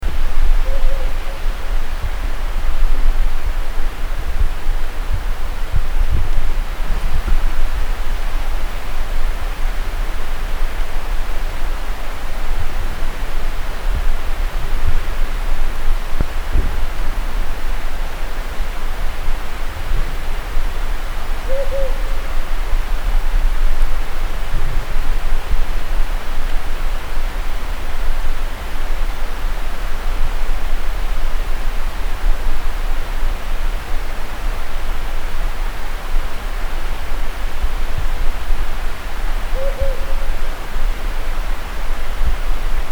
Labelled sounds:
Himalayan Owl (Strix nivicolum)
- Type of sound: song
- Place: Eaglenest Wildlife Sanctuary, Arunachal Pradesh, India
- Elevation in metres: 2200
- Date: 2012-04-25 19:30
- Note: Natural song - distant